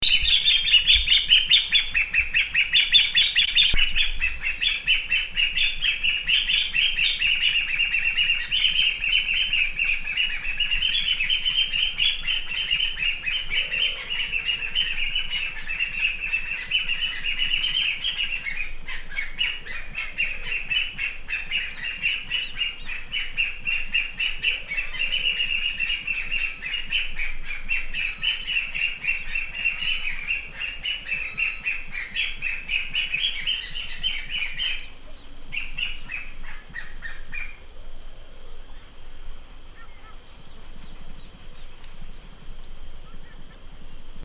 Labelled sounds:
Woodford's Rail (Hypotaenidia woodfordi)
- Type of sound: song
- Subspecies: woodfordi
- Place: Betikama, Honiara, Capital Territory, Solomon Islands
- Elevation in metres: 10
- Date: 2015-09-28 06:33
- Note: Response to playback, initial calls missing